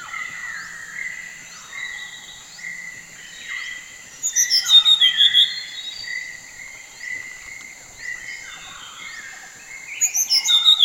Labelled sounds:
Blue-throated Blue Flycatcher (Cyornis rubeculoides)